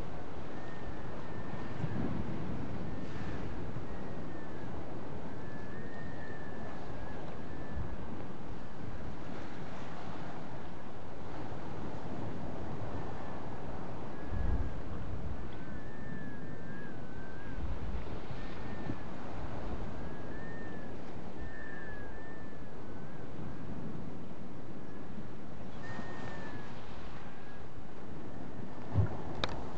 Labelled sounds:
Black Scoter (Melanitta americana)
- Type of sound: song